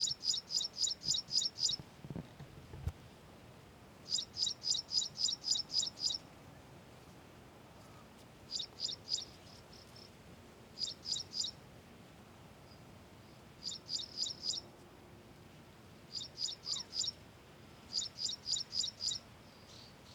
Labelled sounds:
Delicate Prinia (Prinia lepida)
- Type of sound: call, song
- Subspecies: lepida
- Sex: male
- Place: Al Jubail, Jubail, Eastern Province, Saudi Arabia
- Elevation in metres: 0
- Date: 2021-11-19 07:30